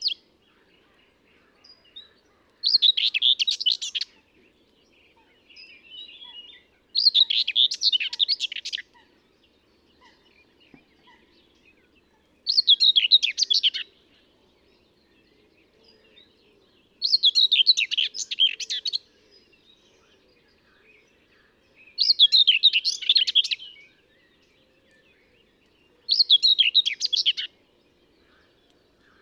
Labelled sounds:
Common Whitethroat (Curruca communis)
- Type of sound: song